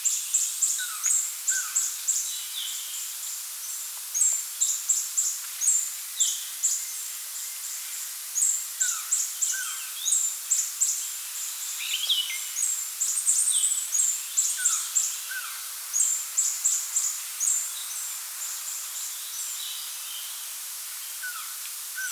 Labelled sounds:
Azure-crowned Hummingbird (Saucerottia cyanocephala)
- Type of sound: song